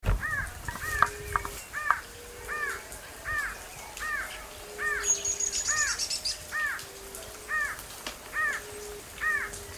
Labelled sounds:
Variable Antshrike (Thamnophilus caerulescens)
- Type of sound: call
- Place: Serra da Roçinha, Timbé do Sul, Santa Catarina, Brazil
- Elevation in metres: 900
- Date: 2013-11-01 10:00